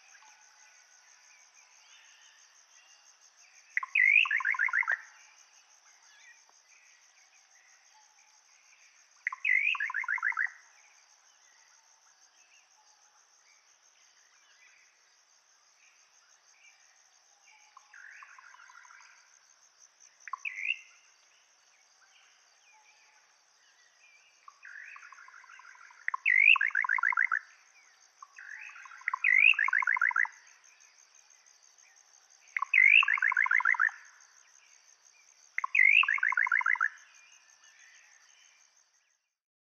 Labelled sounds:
Little Nightjar (Setopagis parvula)
- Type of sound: song